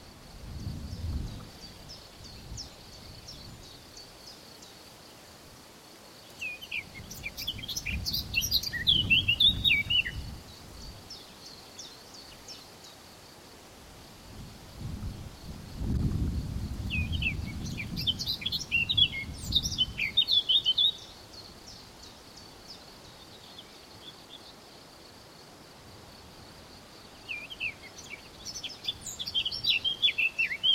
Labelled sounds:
Eurasian Blackcap (Sylvia atricapilla)
- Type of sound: song